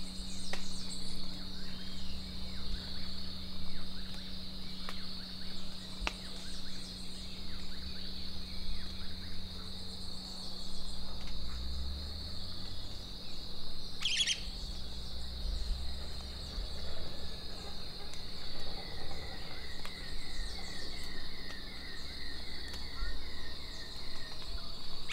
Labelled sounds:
Boat-billed Flycatcher (Megarynchus pitangua)
- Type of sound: song